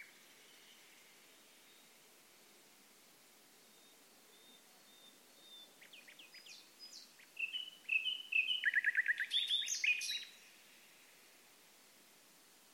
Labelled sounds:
Common Nightingale (Luscinia megarhynchos)
- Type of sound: song